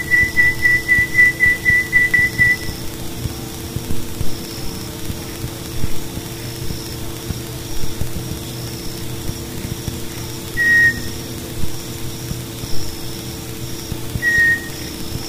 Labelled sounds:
Southern Nightingale-Wren (Microcerculus marginatus)
- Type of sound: song